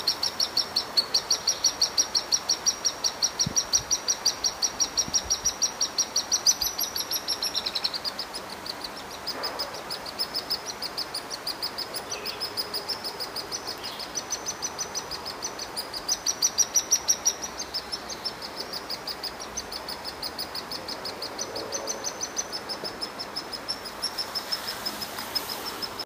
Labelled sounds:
Hairy Woodpecker (Leuconotopicus villosus)
- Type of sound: begging call
- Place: Scarborough Marsh, Cumberland Co., Maine, United States
- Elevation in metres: 0
- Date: 2017-06-07 16:15
- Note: Juvenile in nest cavity with continuous begging call. Adult female came shortly afterwards to feed the young